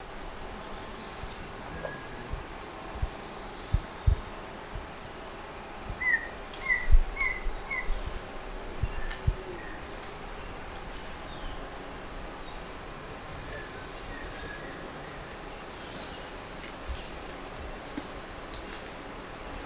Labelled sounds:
Uniform Antshrike (Thamnophilus unicolor)
- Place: Vía Caldas-Angelopolis, Colombia
- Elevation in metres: 2100
- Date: 2023-06-04 06:00